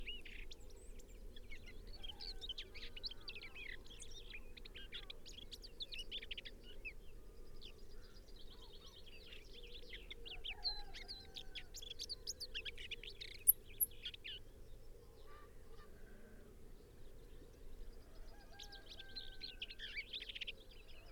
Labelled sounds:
Lesser Whitethroat (Curruca curruca)
- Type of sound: song
- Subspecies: curruca
- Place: Ryedale District, (near West Lutton), North Yorkshire, England, United Kingdom
- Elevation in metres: 100
- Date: 2019-04-21 07:11